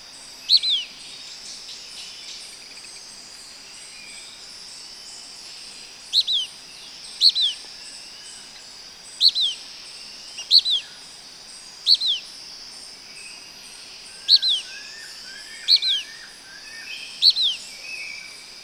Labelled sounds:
Blackish Pewee (Contopus nigrescens)
- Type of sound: dawn song